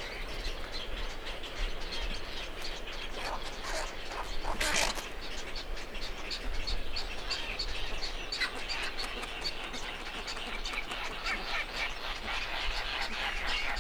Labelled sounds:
Western Cattle Egret (Bubulcus ibis)